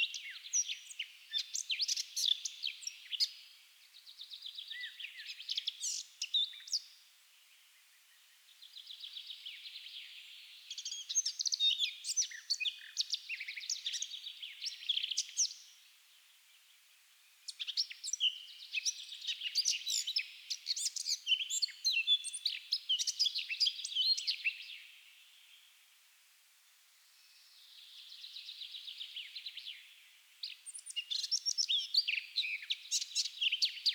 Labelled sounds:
Eurasian Blackcap (Sylvia atricapilla)
- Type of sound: song